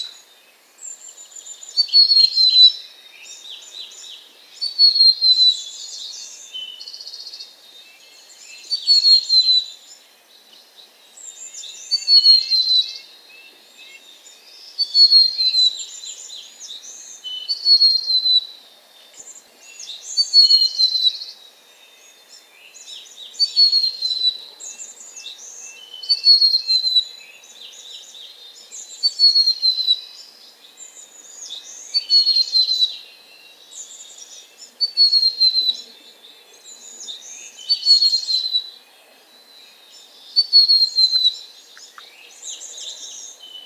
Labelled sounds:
Black-capped Chickadee (Poecile atricapillus)
- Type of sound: song
- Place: Thornton Creek Ravine, Seattle, King County, Washington, United States
- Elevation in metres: 60
- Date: 2020-04-19 06:00
- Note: Bird sitting in an apple tree in an open urban treed environment